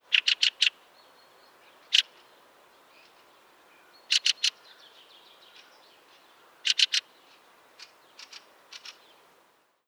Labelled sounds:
Fieldfare (Turdus pilaris)
- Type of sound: call
- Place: Tartu, Tartu linn, Tartu maakond, Estonia
- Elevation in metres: 70
- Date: 2022-04-11 06:30